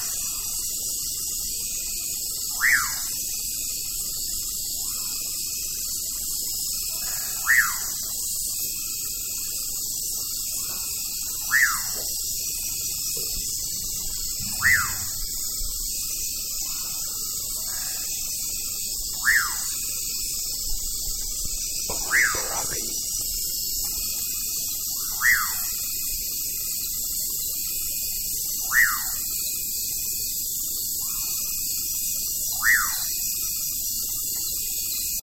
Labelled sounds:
Pauraque (Nyctidromus albicollis)
- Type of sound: song